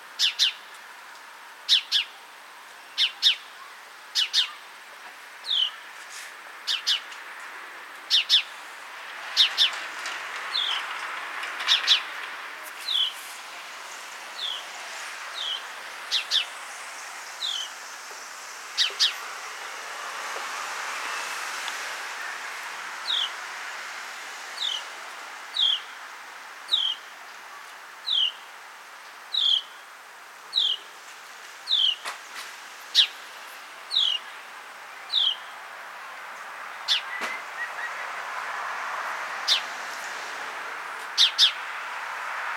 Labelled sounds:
House Sparrow (Passer domesticus)
- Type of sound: song